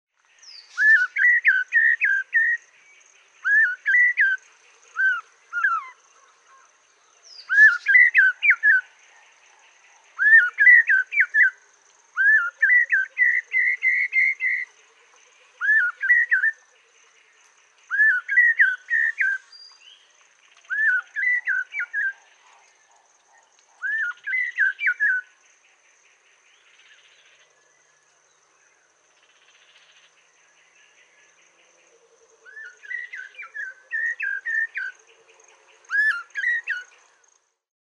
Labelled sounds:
Red-capped Robin-Chat (Cossypha natalensis)
- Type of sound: song
- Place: St Lucia area, Kwazulu-Natal, South Africa
- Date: 2014-11-01 16:00